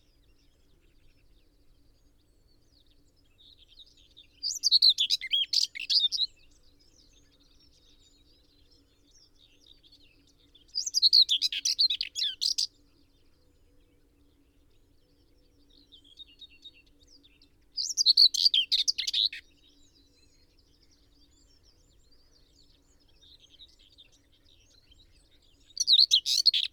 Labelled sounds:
Common Whitethroat (Curruca communis)
- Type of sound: song